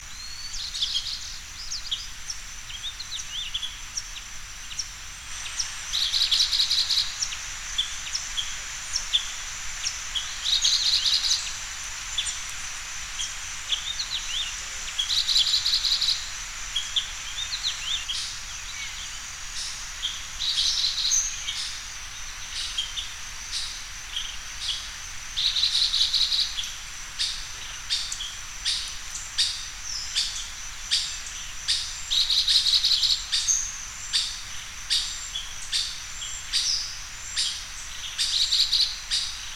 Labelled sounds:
Rufous-bellied Euphonia (Euphonia rufiventris)
- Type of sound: call
- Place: Carajás, Aguas Claras area, Pará, Brazil
- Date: 2005-01-13 12:00
- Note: ID certainty 100%. (Archiv. tape 353 side B track 9 seq. B)